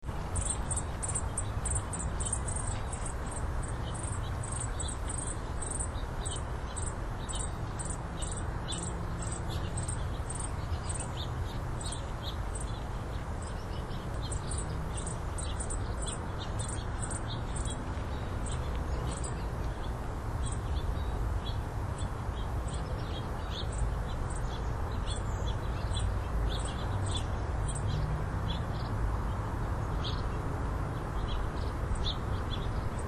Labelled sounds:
Chipping Sparrow (Spizella passerina)
- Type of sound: call
- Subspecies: stridula
- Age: nestling
- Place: Swan Lake, Victoria, British Columbia, Canada
- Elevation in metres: 20
- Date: 2010-08-09 19:30
- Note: Begging calls from fledged young